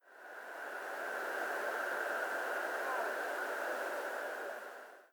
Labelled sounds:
Eurasian Bittern (Botaurus stellaris)
- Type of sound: nocturnal flight call
- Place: Tychy Hetmańska (near Tychy), Tychy, śląskie, Poland
- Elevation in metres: 260
- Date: 2019-11-17 19:52